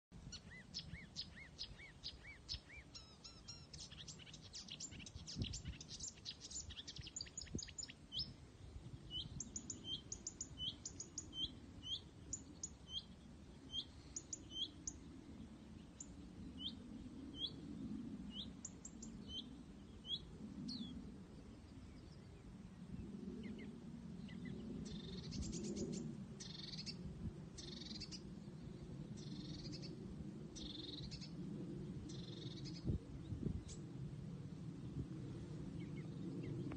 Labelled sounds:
Marsh Warbler (Acrocephalus palustris)
- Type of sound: song
- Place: Strängnäs Municipality, Södermanlands län, Sweden
- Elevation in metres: 10
- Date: 2019-05-30 07:50